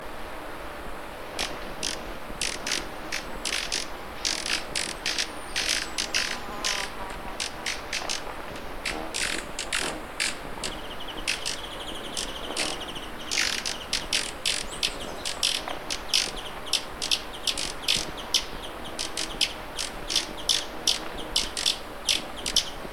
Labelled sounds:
Lesser Violetear (Colibri cyanotus)
- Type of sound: call
- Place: Colonia Tovar area, Aragua, Venezuela
- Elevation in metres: 1800
- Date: 1997-03-01 09:00
- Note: ID certainty 100%. (Archiv. tape 53 side B track 20 seq. C)